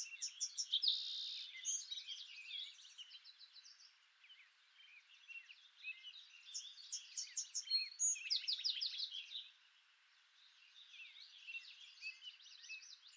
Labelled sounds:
Song Sparrow (Melospiza melodia)
- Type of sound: song